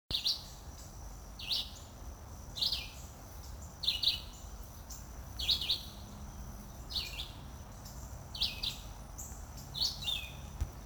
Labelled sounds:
Red-eyed Vireo (Vireo olivaceus)
- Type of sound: song
- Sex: male, uncertain
- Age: adult
- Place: Bayfront Park (near Daphne), Baldwin County, Alabama, United States
- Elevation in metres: 47
- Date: 2020-04-18 10:13
- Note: No modification to the recording. Bird was 15 to 20 meters high in deciduous tree and flew out immediately after I played the song that I had just recorded. Bird appeared to be quite healthy